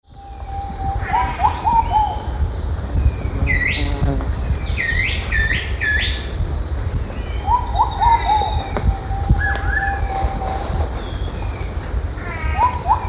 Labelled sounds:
Ruddy Pigeon (Patagioenas subvinacea)
- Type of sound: song
- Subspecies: ogilviegranti
- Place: Morona-Santiago: e-slope Cord. de Cutucú: Uuntsuants, Ecuador
- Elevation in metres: 700
- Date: 2002-01-24 11:00